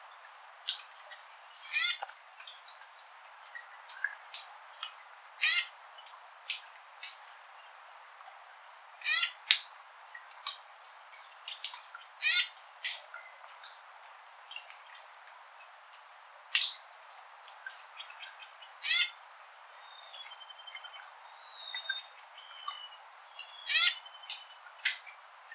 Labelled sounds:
Racket-tailed Treepie (Crypsirina temia)
- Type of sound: call
- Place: Rak Thale, Bangkok Side, Thailand
- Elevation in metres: 0
- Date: 2024-01-20 14:06